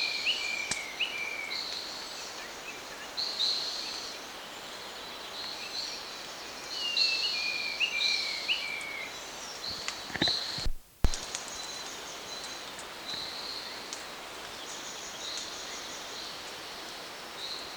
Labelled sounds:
Forest Rock Thrush (Monticola sharpei)
- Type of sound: song